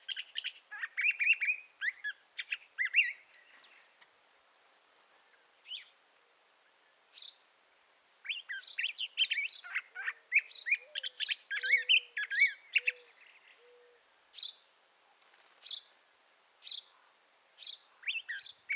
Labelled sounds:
Curve-billed Thrasher (Toxostoma curvirostre)
- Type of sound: song